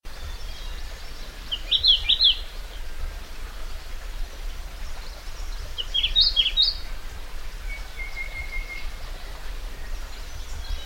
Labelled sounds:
Bianchi's Warbler (Phylloscopus valentini)
- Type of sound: song
- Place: Hunan province, Ba Da Gong Shan, China
- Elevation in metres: 1700
- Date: 2010-06-06